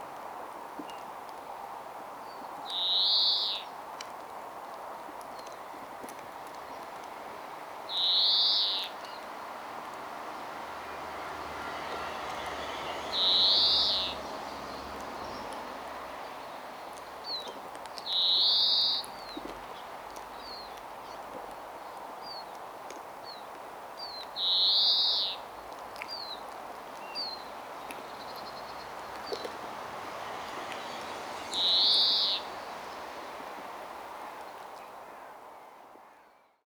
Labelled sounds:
European Greenfinch (Chloris chloris)
- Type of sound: song